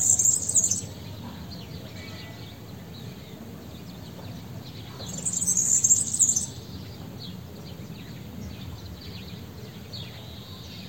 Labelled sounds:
European Serin (Serinus serinus)
- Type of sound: song